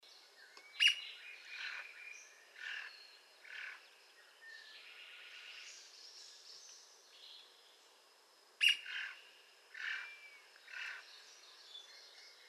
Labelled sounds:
Squirrel Cuckoo (Piaya cayana)
- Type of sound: call
- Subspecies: mexicana
- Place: Minas Nuevas, Álamos, Sonora, Mexico
- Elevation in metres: 500
- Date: 2018-07-26 08:40
- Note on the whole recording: formerly P. c. extima, e.g., van Rossem; Arroyo Aguamarina